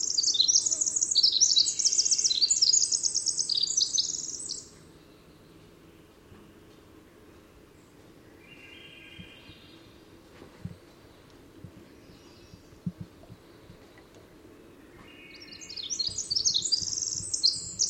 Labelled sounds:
Pacific Wren (Troglodytes pacificus)
- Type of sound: song